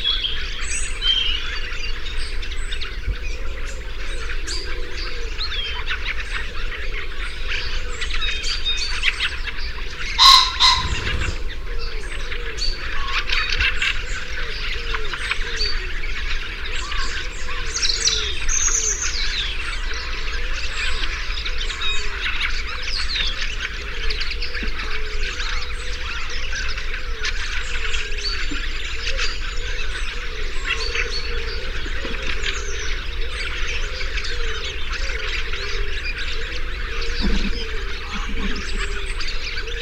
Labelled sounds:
Fieldfare (Turdus pilaris)